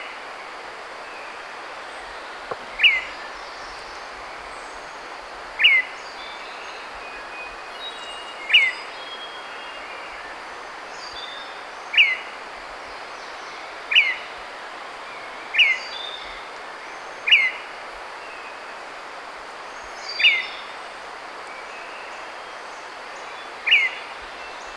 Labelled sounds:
Grey-breasted Wood Wren (Henicorhina leucophrys)